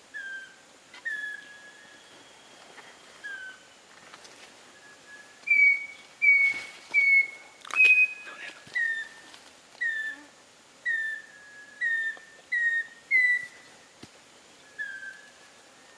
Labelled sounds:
Southern Nightingale-Wren (Microcerculus marginatus)
- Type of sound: song